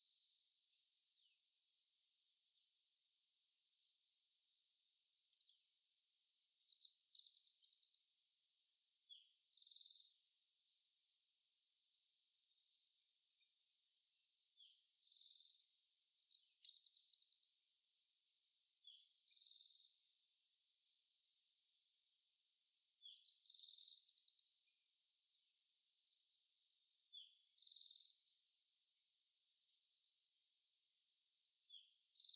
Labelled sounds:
Brown Creeper (Certhia americana)
- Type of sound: call, song
- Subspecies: albescens
- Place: San Simon, Cochise County, Arizona, United States
- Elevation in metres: 1600
- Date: 2019-08-17 05:30